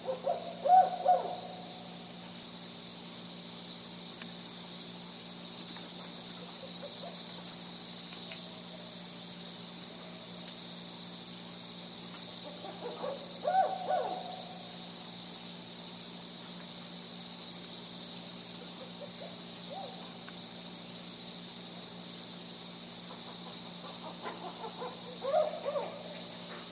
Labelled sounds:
Black-and-white Owl (Strix nigrolineata)